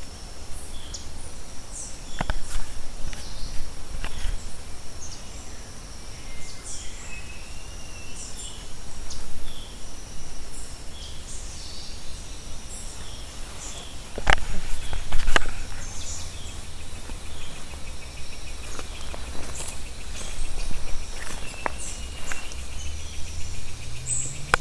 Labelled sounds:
Emerald Tanager (Tangara florida)
- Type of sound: call